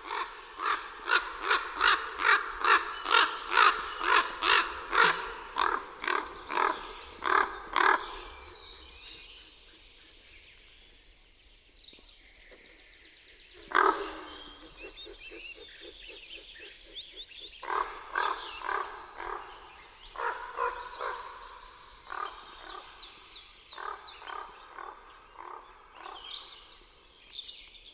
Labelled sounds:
Northern Raven (Corvus corax)
- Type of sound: call